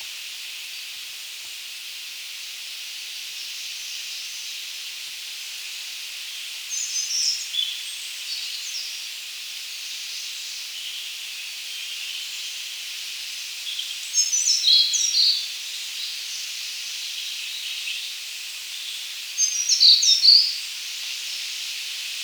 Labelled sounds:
Semicollared Flycatcher (Ficedula semitorquata)
- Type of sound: song